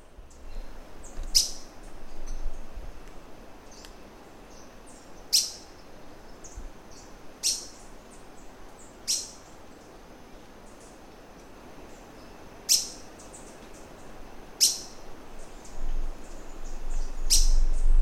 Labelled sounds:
Uniform Treehunter (Thripadectes ignobilis)